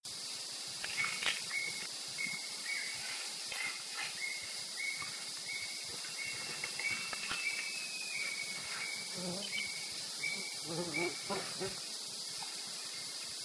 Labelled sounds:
Ornate Hawk-Eagle (Spizaetus ornatus)
- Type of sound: song
- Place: Sinop, Mato Grosso, Estrada Clotilde, Brazil
- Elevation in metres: 380
- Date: 2022-09-17 11:47